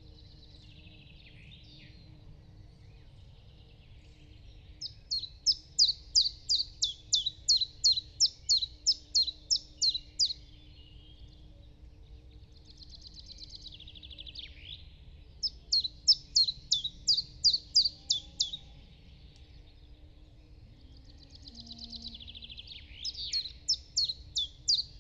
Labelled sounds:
Common Chiffchaff (Phylloscopus collybita)
- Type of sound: song